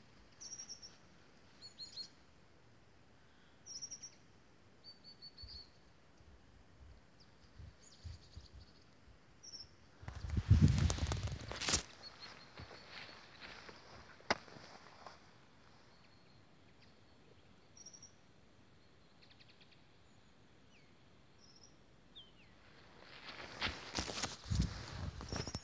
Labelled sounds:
Siberian Accentor (Prunella montanella)
- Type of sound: call